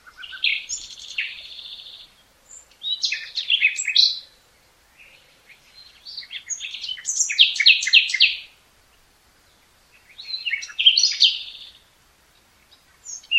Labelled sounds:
Common Nightingale (Luscinia megarhynchos)
- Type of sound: song